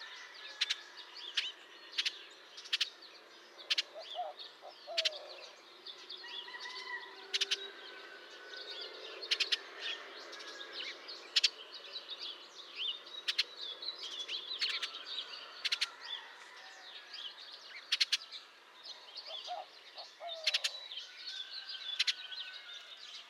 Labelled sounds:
Hooded Oriole (Icterus cucullatus)
- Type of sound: call